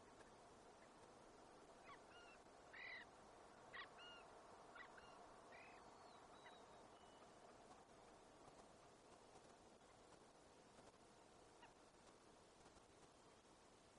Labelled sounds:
White-tailed Ptarmigan (Lagopus leucura)